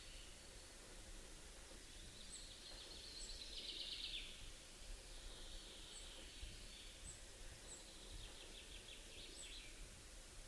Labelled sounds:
Red-breasted Flycatcher (Ficedula parva)
- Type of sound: song